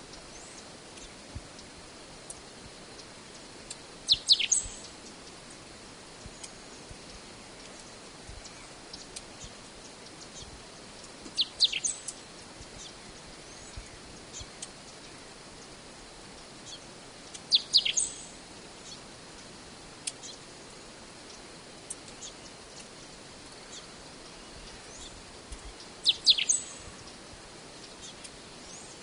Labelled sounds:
Rusty Sparrow (Aimophila rufescens)
- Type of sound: song